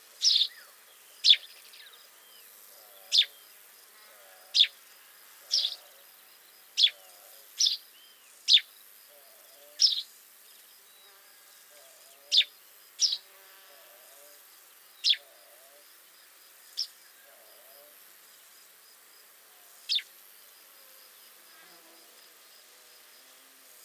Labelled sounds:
Eurasian Tree Sparrow (Passer montanus)
- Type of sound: call